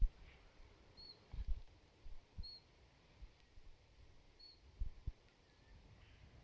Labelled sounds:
Common Chiffchaff (Phylloscopus collybita)
- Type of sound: call
- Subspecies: tristis
- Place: Aberdeen, Aberdeen City, Scotland, United Kingdom
- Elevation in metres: 0
- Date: 2017-01-29 10:00